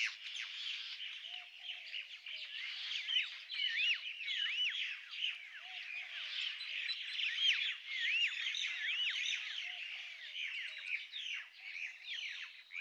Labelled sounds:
Crested Myna (Acridotheres cristatellus)